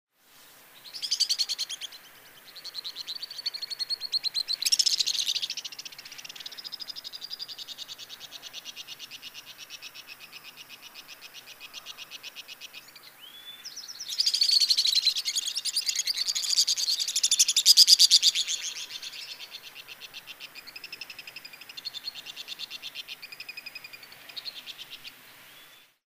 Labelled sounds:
White-throated Swift (Aeronautes saxatalis)
- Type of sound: call, flight call
- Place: Kwaamii Point, near Mt. Laguna, San Diego County, California, United States
- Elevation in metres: 1700
- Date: 2020-06-10 10:30
- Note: louder trills in flight, other trills from location in cliff where the swifts would land out of sight, up to four in flight